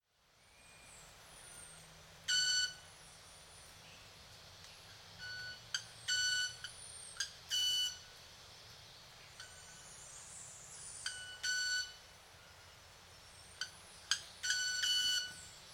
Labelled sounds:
Club-winged Manakin (Machaeropterus deliciosus)
- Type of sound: song
- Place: Milpe, Pichincha, Ecuador
- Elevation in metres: 1200
- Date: 2015-02-20 09:00
- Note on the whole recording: Lekking males. 2x Primo em-172 + Sony PCM-M10; lo-cut filter (1000Hz, 6dB) and fade in/fade out with Audacity